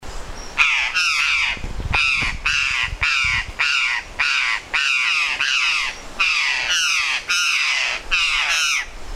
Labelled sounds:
Curl-crested Jay (Cyanocorax cristatellus)
- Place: Patrocínio, Minas Gerais State, Brazil
- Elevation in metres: 950
- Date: 2011-03-02 09:00